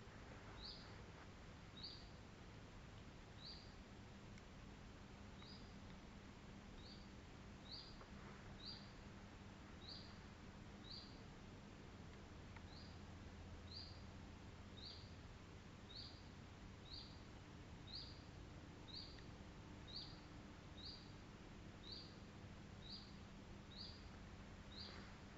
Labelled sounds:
Common Chiffchaff (Phylloscopus collybita)
- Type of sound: call